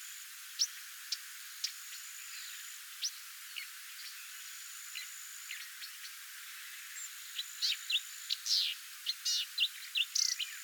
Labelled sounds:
Marsh Warbler (Acrocephalus palustris)
- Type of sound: song